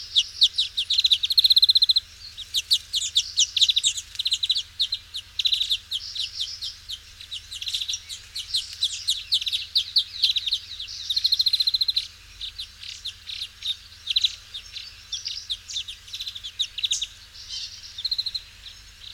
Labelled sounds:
European Greenfinch (Chloris chloris)
- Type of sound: call, song
- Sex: male
- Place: Emek Hulah, Tzfat, North District, Israel
- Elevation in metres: 60
- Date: 2019-03-26 08:30